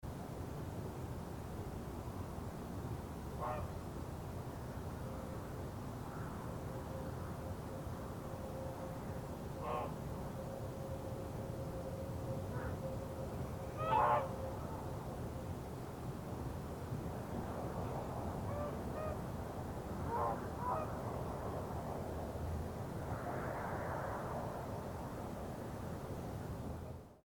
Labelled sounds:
Canada Goose (Branta canadensis)
- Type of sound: nocturnal flight call
- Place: Pihlajamäki, Helsinki, Uusimaa, Finland
- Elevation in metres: 40
- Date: 2020-11-25 01:13